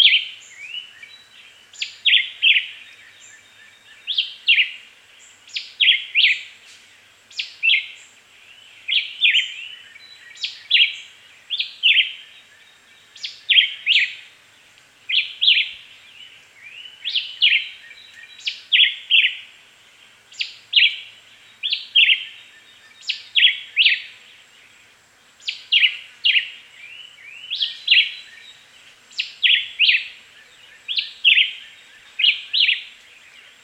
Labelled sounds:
Black-whiskered Vireo (Vireo altiloquus)
- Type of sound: song